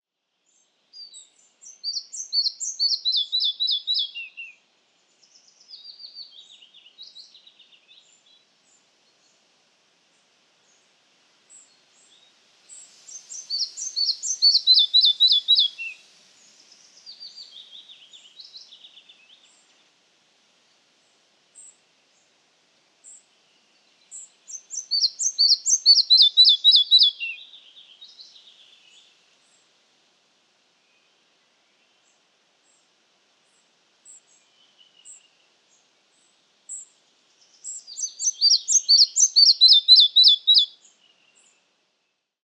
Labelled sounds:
Red-breasted Flycatcher (Ficedula parva)
- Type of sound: song
- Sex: male
- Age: juvenile
- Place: Stora Tuvan, Umeå, Västerbottens län, Sweden
- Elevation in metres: 0
- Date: 2023-06-05 07:00